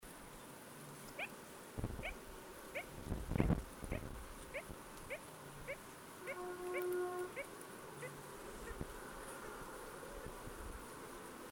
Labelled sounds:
Little Crake (Zapornia parva)
- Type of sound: song
- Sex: male
- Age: adult
- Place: Gmina Kórnik (near Kromolice), Poznański, wielkopolskie, Poland
- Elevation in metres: 80
- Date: 2020-04-15 19:00